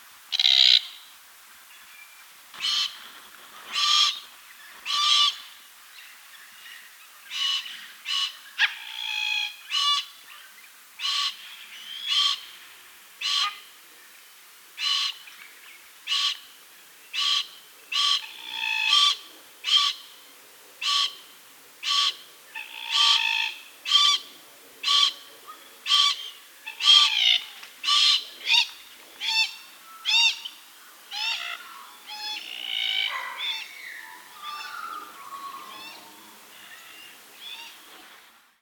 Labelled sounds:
Glossy Black Cockatoo (Calyptorhynchus lathami)
- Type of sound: begging call, call
- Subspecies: lathami
- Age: juvenile
- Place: Wentworth Falls, Blue Mountains City Council, New South Wales, Australia
- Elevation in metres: 900
- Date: 2017-10-28 08:30
- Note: Adults with begging juvenile. Perched on power lines along street before flying off